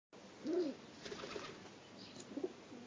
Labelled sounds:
Rock Dove (Columba livia)
- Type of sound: call, song, subsong, wing flaps
- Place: Municipality of Crveni Krst (near Niš), Nišavski okrug, Serbia
- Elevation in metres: 194
- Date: 2020-04-25 17:30